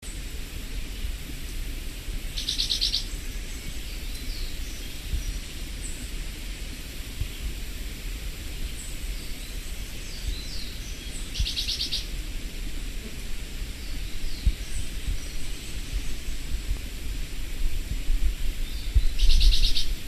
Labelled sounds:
Chestnut-bellied Euphonia (Euphonia pectoralis)
- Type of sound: call
- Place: Brazil RPPN Prima Luna, Nova Trento, Santa Catarina, Brazil
- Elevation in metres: 380
- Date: 2010-01-19 07:00